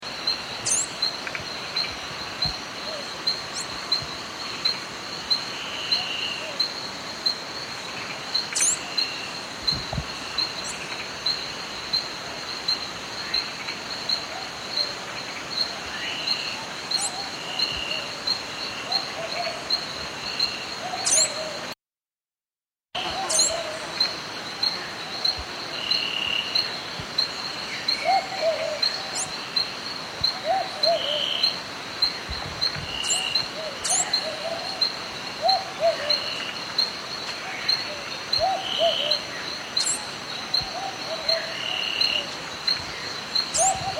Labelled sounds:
Swallow Tanager (Tersina viridis)
- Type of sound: call
- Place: Serranías Beu & Chepete, Pilón Lajas Biosphere R., La Paz, Bolivia
- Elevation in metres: 750
- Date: 1998-09-14 16:54
- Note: At 1200 - 1300 m